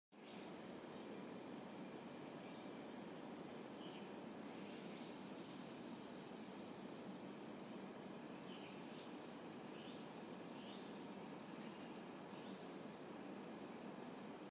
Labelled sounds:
Eyebrowed Thrush (Turdus obscurus)
- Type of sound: call
- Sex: female
- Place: Peking University Health Science Center, Beijing, China
- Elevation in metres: 50
- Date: 2022-05-17 17:00